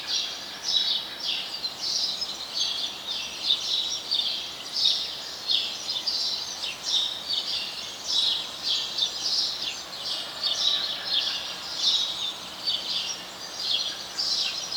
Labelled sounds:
House Sparrow (Passer domesticus)
- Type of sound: call